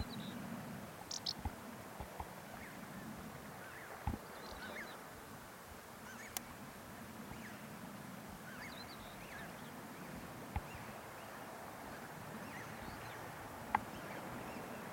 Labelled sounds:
Common House Martin (Delichon urbicum)